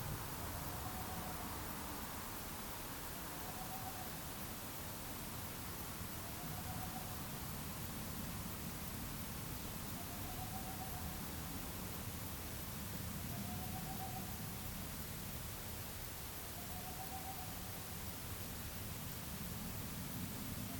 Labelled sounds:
Boreal Owl (Aegolius funereus)